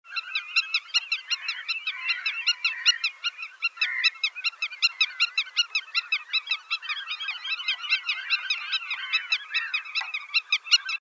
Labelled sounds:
Black-tailed Godwit (Limosa limosa)
- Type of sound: song
- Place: Gmina Dąbrówka (near Kuligów), Wołomin County, Masovian Voivodeship, Poland
- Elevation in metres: 80
- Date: 2015-03-15 16:00